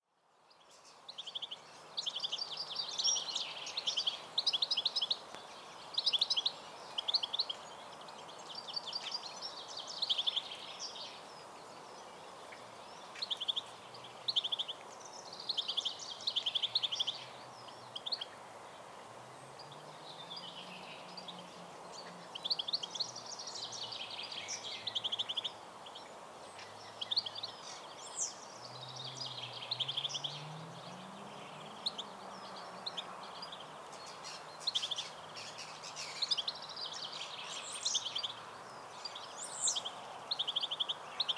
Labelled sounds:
European Goldfinch (Carduelis carduelis)
- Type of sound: call
- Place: Puotila, Helsinki, Uusimaa, Finland
- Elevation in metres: 20
- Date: 2020-04-04 07:00